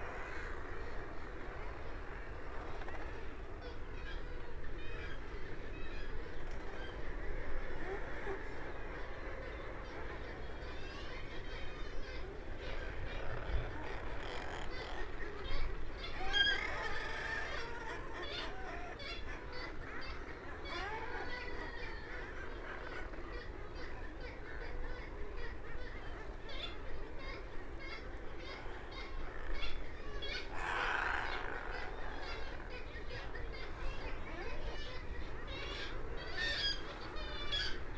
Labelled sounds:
Razorbill (Alca torda)
- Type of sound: call